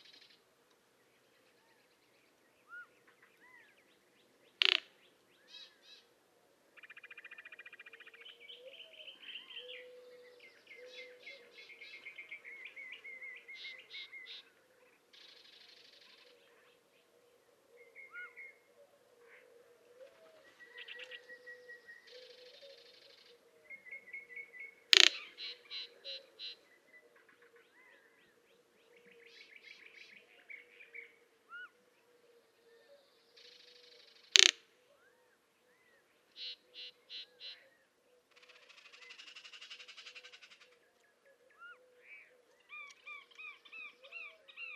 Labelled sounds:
Greater Roadrunner (Geococcyx californianus)
- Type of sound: bill rattle